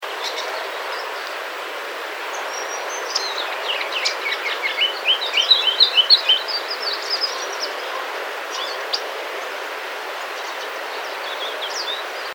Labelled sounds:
Ruby-crowned Kinglet (Corthylio calendula)
- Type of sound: song
- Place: Deer Creek Hills, Sacramento County, California, United States
- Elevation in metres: 60
- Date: 2023-04-04 11:02